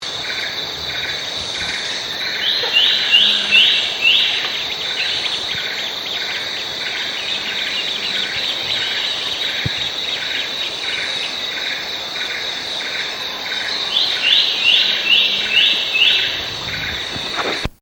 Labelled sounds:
Lesser Cuckooshrike (Lalage fimbriata)
- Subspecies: schierbrandi
- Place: Batang Toru, Tapanuli Selatan, North Sumatra, Indonesia
- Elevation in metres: 500
- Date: 2003-06-27 08:28